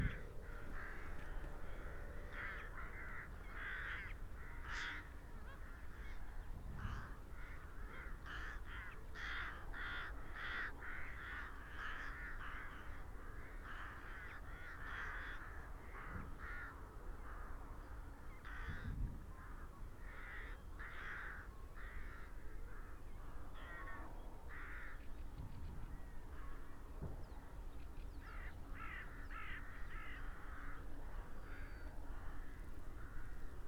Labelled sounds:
Rook (Corvus frugilegus)
- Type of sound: flight call
- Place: Ryedale District (near West Lutton), North Yorkshire, England, United Kingdom
- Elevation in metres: 110
- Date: 2016-02-21 09:11